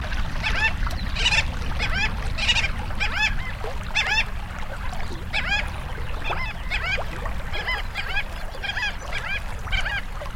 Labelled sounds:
Gull-billed Tern (Gelochelidon nilotica)
- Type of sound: call
- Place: Baatsagaan, Bayankhongor, Mongolia
- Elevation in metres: 1300
- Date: 2016-06-05 16:00